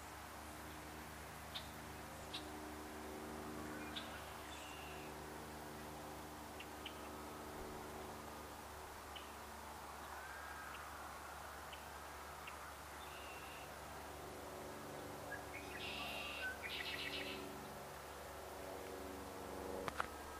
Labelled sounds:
Red-winged Blackbird (Agelaius phoeniceus)